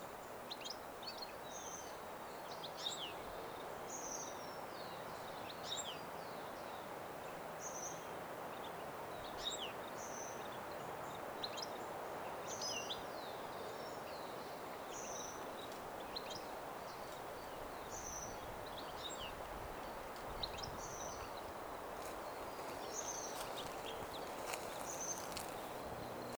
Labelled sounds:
European Goldfinch (Carduelis carduelis)